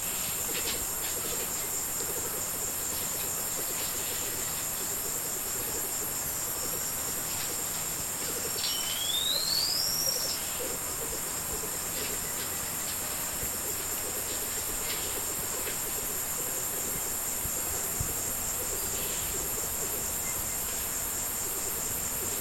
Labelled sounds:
Mrs. Hume's Pheasant (Syrmaticus humiae)
- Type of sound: call
- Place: Doi Angkhang, Fang, Chiang Mai, Thailand
- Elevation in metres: 1750
- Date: 2014-03-02 08:00